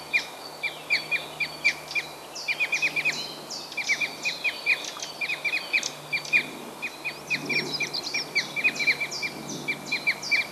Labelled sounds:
Red Crossbill (Loxia curvirostra)
- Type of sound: call